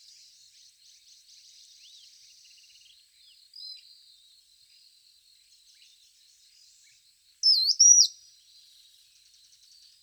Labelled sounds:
Greenish Elaenia (Myiopagis viridicata)
- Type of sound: song